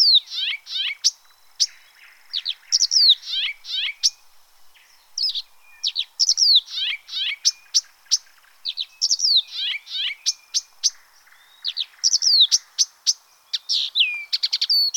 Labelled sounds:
Blyth's Reed Warbler (Acrocephalus dumetorum)